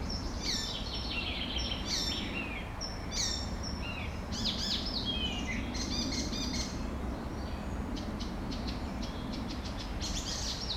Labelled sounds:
Icterine Warbler (Hippolais icterina)